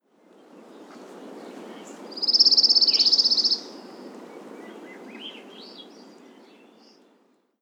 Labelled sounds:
Orange-crowned Warbler (Leiothlypis celata)
- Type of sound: song
- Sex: male
- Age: adult
- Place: Los Osos, Montana de Oro State Park, Coon Creek Trail, California, United States
- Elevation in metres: 50
- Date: 2020-05-21 10:27
- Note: Hidden from view in tree. (Sennheiser ME62 omni mic, 24 inch Roché parabola, Marantz PMD 661)